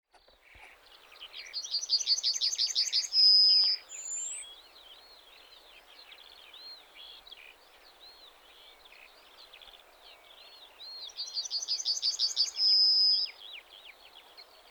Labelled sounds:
Yellowhammer (Emberiza citrinella)
- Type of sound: song
- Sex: male
- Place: Gmina Lipowiec Kościelny (near Głużek), mławski, mazowieckie, Poland
- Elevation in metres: 120
- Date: 2016-04-30 12:30
- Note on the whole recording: Same bird XC314429